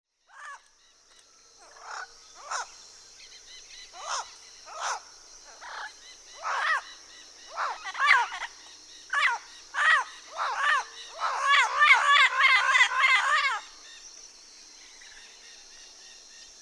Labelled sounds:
Yellow-crowned Amazon (Amazona ochrocephala)
- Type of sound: canto em voo
- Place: Ramal do Noca, Brazil
- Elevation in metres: 200
- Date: 2018-07-16 09:05
- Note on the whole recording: Casal